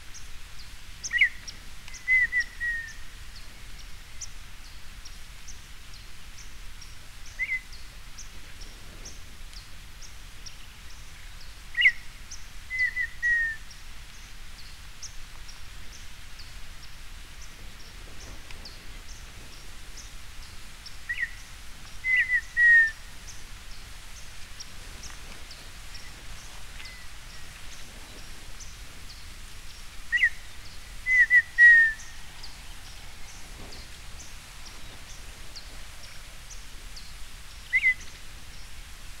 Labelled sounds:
Red-winged Tinamou (Rhynchotus rufescens)